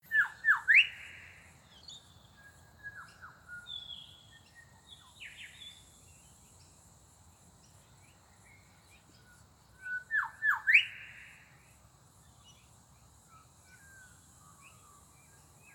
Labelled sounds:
Grey Shrikethrush (Colluricincla harmonica)
- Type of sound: call, song
- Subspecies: harmonica
- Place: Aspley, Brisbane City, Queensland, Australia
- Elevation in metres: 30
- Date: 2019-12-19 06:32